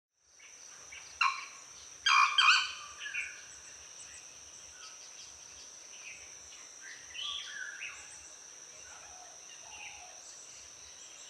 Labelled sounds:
Sri Lanka Junglefowl (Gallus lafayettii)
- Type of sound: song
- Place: Kitulgala tea plantations, Sri Lanka
- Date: 2016-03-22 7:30